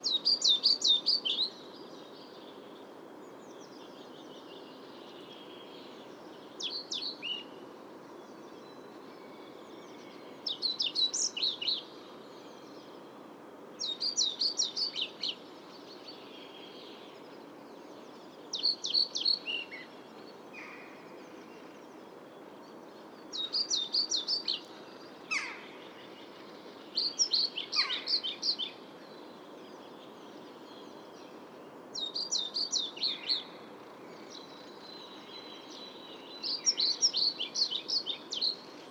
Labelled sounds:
European Pied Flycatcher (Ficedula hypoleuca)
- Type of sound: song
- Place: Baggböle, Umeå, Västerbottens län, Sweden
- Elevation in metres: 10
- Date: 2018-05-08 07:00